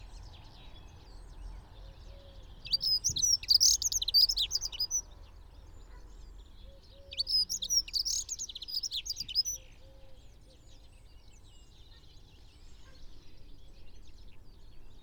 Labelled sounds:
Dunnock (Prunella modularis)
- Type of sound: song
- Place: Ryedale District (near Helperthorpe), North Yorkshire, England, United Kingdom
- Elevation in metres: 80
- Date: 2017-03-05 09:03